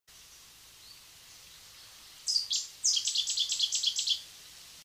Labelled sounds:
Cetti's Warbler (Cettia cetti)
- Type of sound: alarm call
- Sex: male
- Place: arroyo algarbe, hinojos, huelva, andalucía, Spain
- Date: 2016-09-20